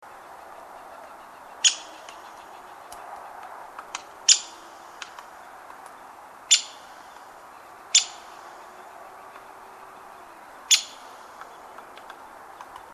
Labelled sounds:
Ladder-backed Woodpecker (Dryobates scalaris)
- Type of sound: call
- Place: NABA Park, Texas, United States
- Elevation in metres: 30
- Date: 2005-12-16 13:30